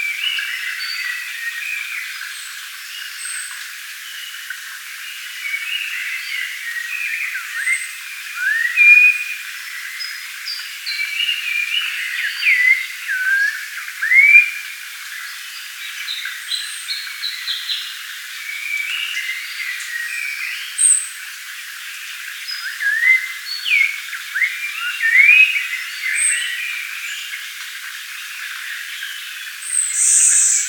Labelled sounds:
Tanzanian Illadopsis (Illadopsis distans)
- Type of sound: song